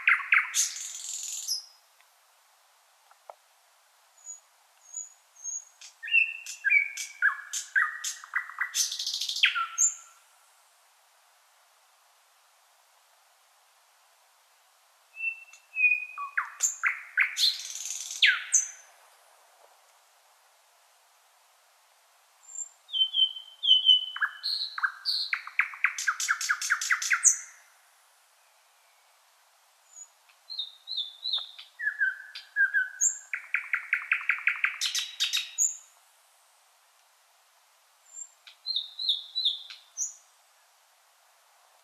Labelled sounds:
Thrush Nightingale (Luscinia luscinia)
- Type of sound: song